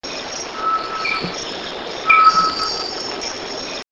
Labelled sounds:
Solitary Tinamou (Tinamus solitarius)
- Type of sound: song
- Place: Reserva Natural da Vale - Linhares, Espirito Santo, Brazil
- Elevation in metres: 50
- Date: 2009-01-28 19:10